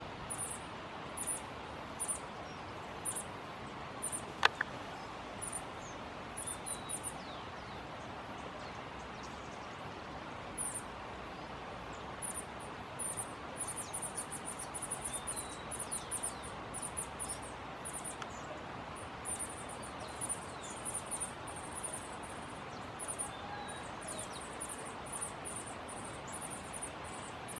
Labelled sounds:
Beryl-spangled Tanager (Tangara nigroviridis)
- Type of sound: call
- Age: juvenile
- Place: V/Bellavista Sibundoy, Putumayo, Colombia
- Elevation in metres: 2400
- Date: 2015-10-21 07:00
- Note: Four individuals observed . two juveniles and two adults